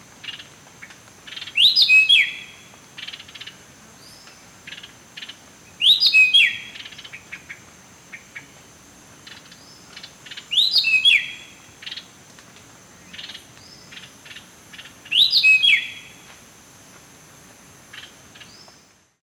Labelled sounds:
White-breasted Wood Wren (Henicorhina leucosticta)
- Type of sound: song